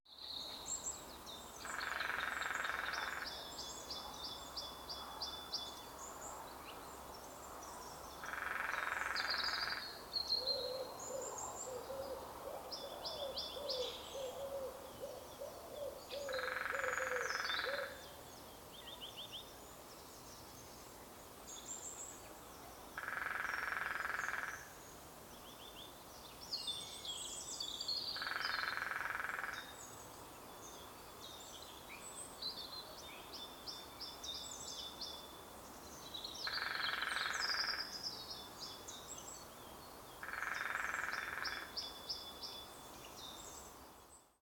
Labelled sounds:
Lesser Spotted Woodpecker (Dryobates minor)
- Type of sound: drumming
- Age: adult
- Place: Arrondissement de Poitiers (near Vouillé), Vienne, Nouvelle-Aquitaine, France
- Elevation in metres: 140
- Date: 2022-02-19 12:30